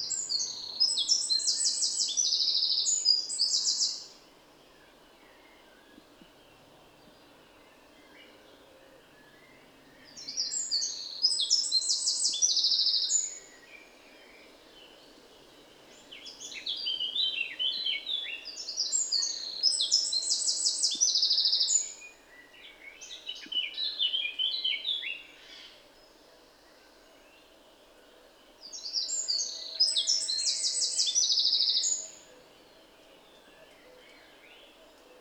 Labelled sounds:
Eurasian Wren (Troglodytes troglodytes)
- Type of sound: song